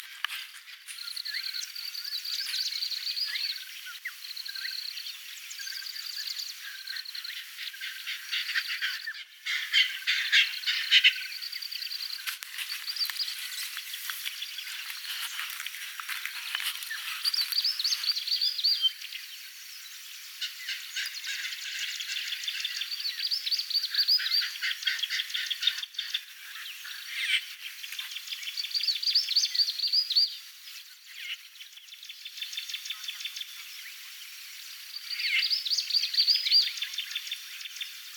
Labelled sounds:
Black-fronted Spurfowl (Pternistis atrifrons)
- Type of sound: call
- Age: adult
- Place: Borena, Oromia, Ethiopia
- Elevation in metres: 1600
- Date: 2019-10-30 06:30
- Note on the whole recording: This recording was collected at early sunrise in dry hills with 1 meter boulders and scattered shrubs. Several Black-fronted Francolin were moving along the hillside. Most of the recording are songs from an unidentified warbler (?), which are the higher pitched calls heard regularly on the recording. The Francolin gives a set of soft growling sounds at 9 to 11 seconds and 44 to 46 seconds on this recording, as well as one or two calls softly heard in several other places on the recording